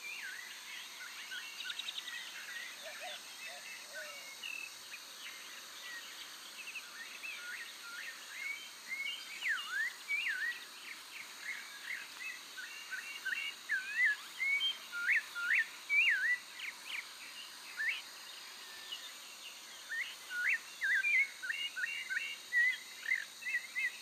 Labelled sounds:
Clay-colored Thrush (Turdus grayi)
- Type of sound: song